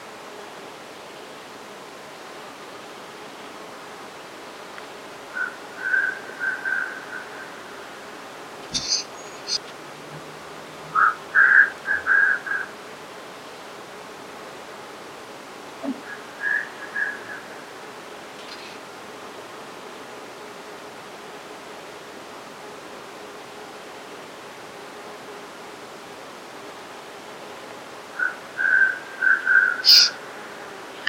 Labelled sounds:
Koklass Pheasant (Pucrasia macrolopha)
- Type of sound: call
- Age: adult
- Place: Tilam Top, Walong, Arunachal Pradesh, India
- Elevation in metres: 1800
- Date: 2019-11-17 06:12